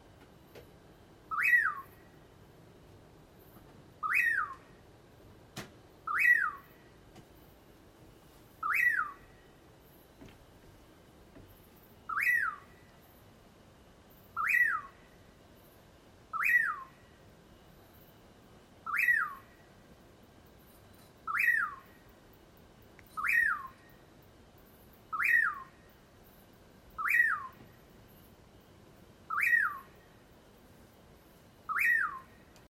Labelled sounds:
Pauraque (Nyctidromus albicollis)
- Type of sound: song